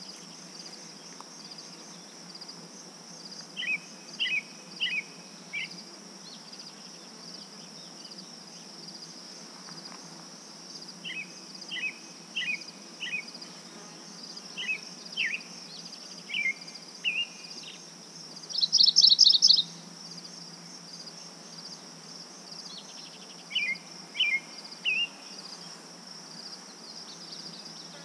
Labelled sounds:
MacGillivray's Warbler (Geothlypis tolmiei)
- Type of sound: song